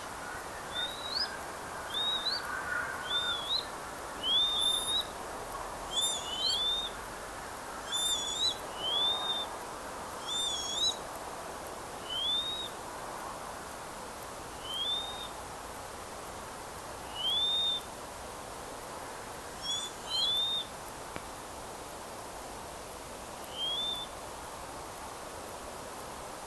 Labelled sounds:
Northern Lapwing (Vanellus vanellus)
- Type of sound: nocturnal flight call
- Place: Great Britain (near Hampton in Arden), West Midlands, England, United Kingdom
- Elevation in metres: 90
- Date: 2021-03-16 02:00
- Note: Recorded at a gravel pit